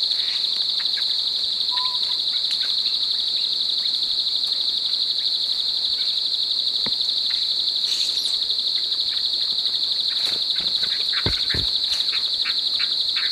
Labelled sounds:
Tanzanian Illadopsis (Illadopsis distans)
- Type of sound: call